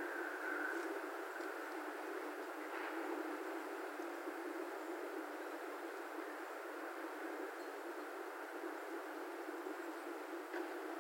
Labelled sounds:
Common Blackbird (Turdus merula)
- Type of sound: call